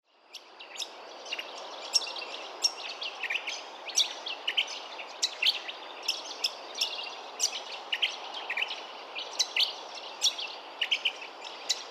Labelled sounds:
Brown Honeyeater (Lichmera indistincta)
- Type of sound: song
- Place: Tolga, Queensland, Australia
- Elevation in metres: 650
- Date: 2015-08-19 06:00
- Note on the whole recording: Bird singing from tree